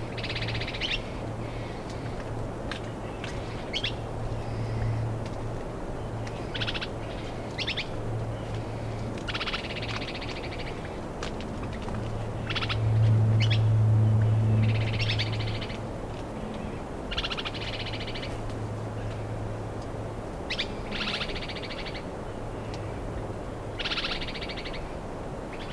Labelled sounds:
Western Fire-eye (Pyriglena maura)